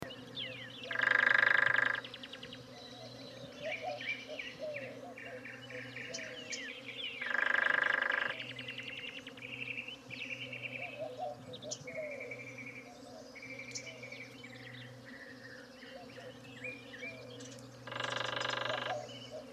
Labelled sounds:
Ladder-backed Woodpecker (Dryobates scalaris)
- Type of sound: drumming
- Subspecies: cactophilus
- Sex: male
- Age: adult
- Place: Silver Creek, Perilla Mountains, Cochise County, Arizona, United States
- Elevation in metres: 1300
- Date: 2020-03-23 08:45
- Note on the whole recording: male drumming in the upper branches of a 15 m cottonwood tree